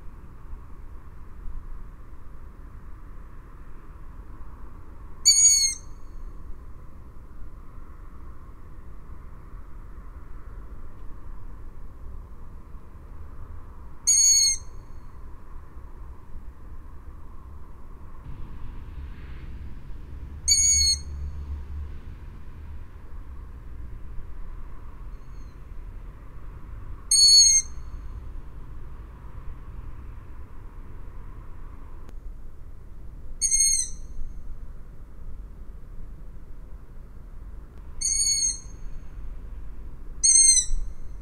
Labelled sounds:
Long-eared Owl (Asio otus)
- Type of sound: begging call